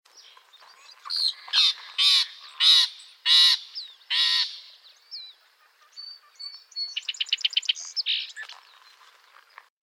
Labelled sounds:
Loggerhead Shrike (Lanius ludovicianus)
- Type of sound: call
- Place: Whitewater Draw WA, near McNeal, Cochise Co, Arizona, United States
- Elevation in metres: 1200
- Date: 2013-10-14 07:31